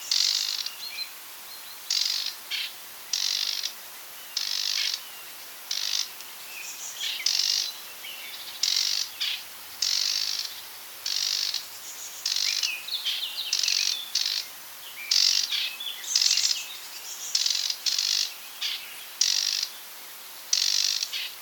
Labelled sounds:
Marsh Warbler (Acrocephalus palustris)
- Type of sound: call